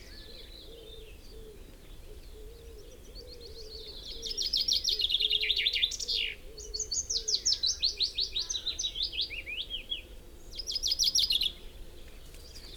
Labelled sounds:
Common Chaffinch (Fringilla coelebs)
- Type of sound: song